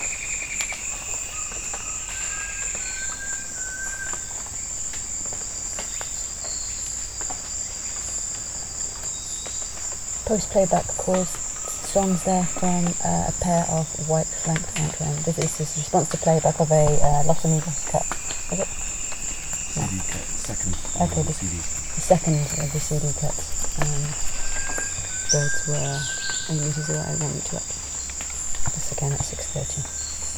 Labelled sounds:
White-flanked Antwren (Myrmotherula axillaris)
- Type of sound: song